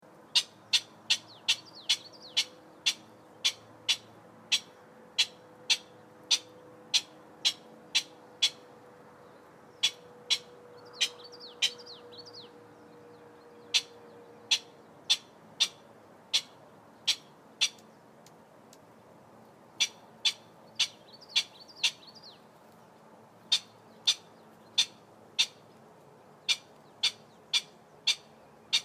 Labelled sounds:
Ridgway's Rail (Rallus obsoletus)
- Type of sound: call
- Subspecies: yumanensis
- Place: Yuma East Wetlands, Yuma, Arizona, United States
- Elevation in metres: 40
- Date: 2016-05-27 06:00
- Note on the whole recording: This is the same bird or the partner of the bird that was making the odd (to me) call from XC321862. Since I thought the call from the aforementioned recording sounded a bit like an Eastern Bluebird's typical call I played that call on my phone and this bird began klacking at me almost immediately and went on for over 7 min before moving away towards the end of the recording. The bird was about 10' from me from what I could tell in a mostly dry cattail marsh (about 1/2 hectare) with less than 6 inches of standing water. Juveniles were heard begging nearby and both adults (presumably) were heard making this call making me think it is some sort of contact call related to the presence of the juveniles